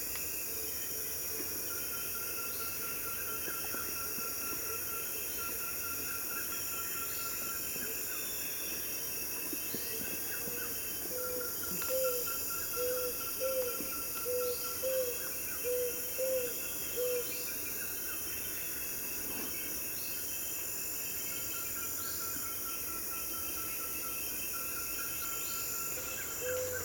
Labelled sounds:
Narina Trogon (Apaloderma narina)
- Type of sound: song